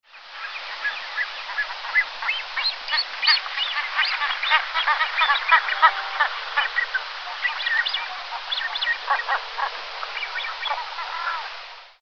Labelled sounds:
Upland Goose (Chloephaga picta)
- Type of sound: song
- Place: Argentina San Cayetano, Buenos Aires, Argentina
- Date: 2006-07-19